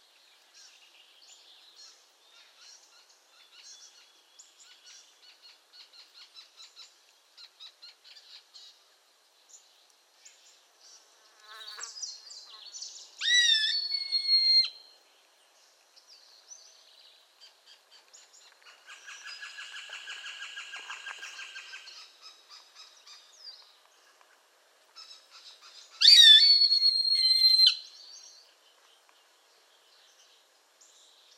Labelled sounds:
Grey Hawk (Buteo plagiatus)
- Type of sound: call